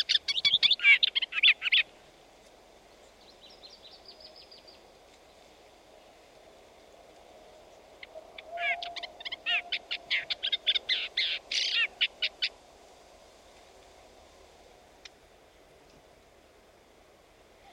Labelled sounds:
Thick-billed Warbler (Arundinax aedon)
- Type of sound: song